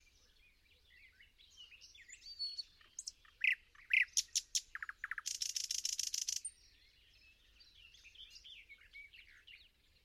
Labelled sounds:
Thrush Nightingale (Luscinia luscinia)
- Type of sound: song
- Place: Neringa peninsula, Lithuania
- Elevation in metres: 0
- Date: 2005-05-26